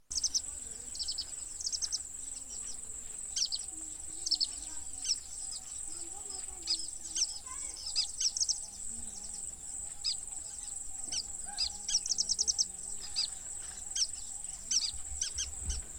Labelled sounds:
Orange-cheeked Waxbill (Estrilda melpoda)
- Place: Larabanga, West Gonja, Northern Region, Ghana
- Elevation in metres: 170
- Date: 2001-01-25 09:30
- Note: No modification. On the edges of Larabanga, no exact coordinates